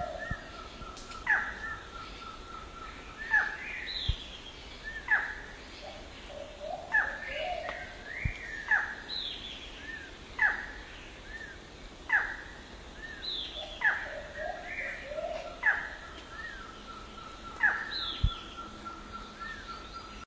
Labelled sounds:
Barred Forest Falcon (Micrastur ruficollis)
- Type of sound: call